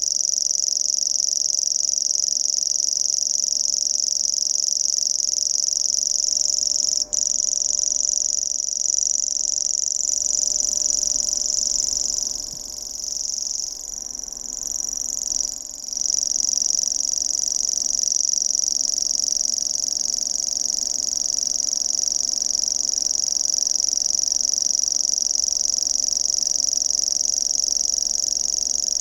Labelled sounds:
Common Grasshopper Warbler (Locustella naevia)
- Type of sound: song